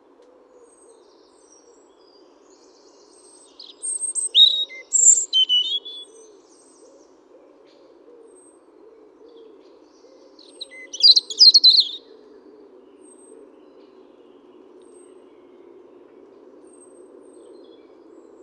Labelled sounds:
European Robin (Erithacus rubecula)
- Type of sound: song